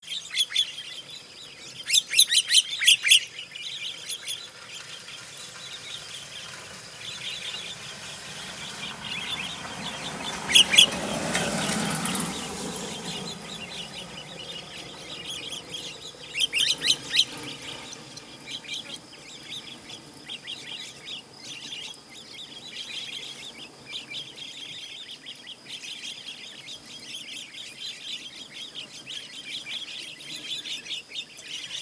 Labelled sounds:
Wattled Starling (Creatophora cinerea)
- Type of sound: call
- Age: adult
- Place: Amboseli National Park, Kajiado County, Kenya
- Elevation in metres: 1100
- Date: 2024-01-13 12:55
- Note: Small group calling from low bushes in open savannah. Recording amplified and high pass filter applied using Audacity